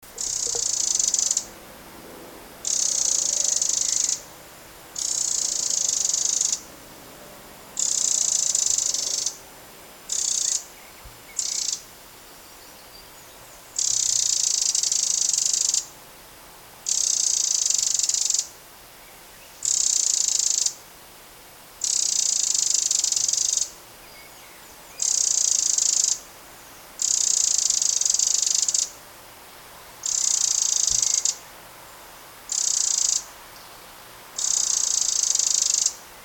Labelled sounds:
Eurasian Wren (Troglodytes troglodytes)
- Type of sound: alarm calls at the presence of a cat
- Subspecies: indigenus
- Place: Old Woking, Surrey, England, United Kingdom
- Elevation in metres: 15
- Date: 2009-07-25 10:00